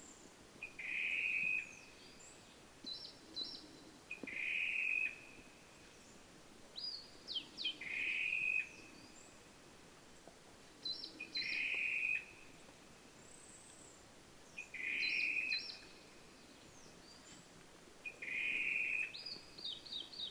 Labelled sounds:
Panao Antpitta (Grallaria oneilli)
- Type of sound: song?